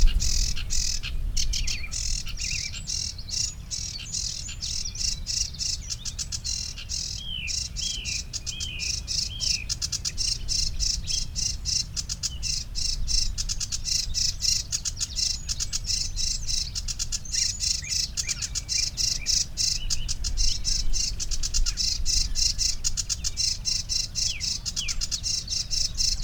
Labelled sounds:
Sedge Warbler (Acrocephalus schoenobaenus)
- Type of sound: song